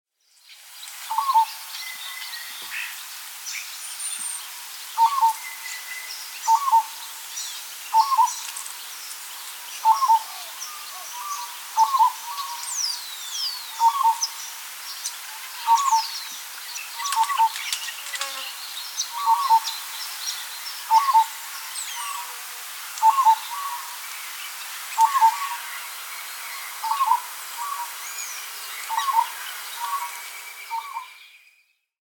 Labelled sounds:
Peaceful Dove (Geopelia placida)
- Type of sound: song
- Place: Mannum, Mid Murray Council, South Australia, Australia
- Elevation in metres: 40
- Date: 2021-01-21 07:43